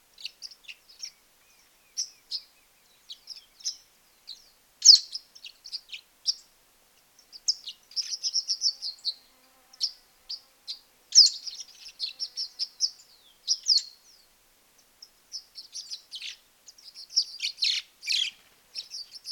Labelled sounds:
Blue-and-white Swallow (Pygochelidon cyanoleuca)
- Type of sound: song